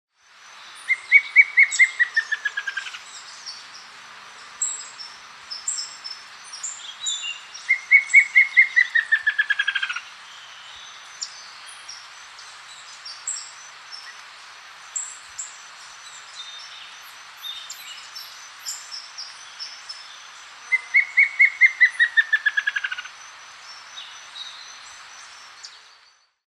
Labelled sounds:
Plain Antvireo (Dysithamnus mentalis)
- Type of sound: song
- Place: El Limon area, Aragua 500 -, Venezuela
- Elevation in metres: 600
- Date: 1992-11-22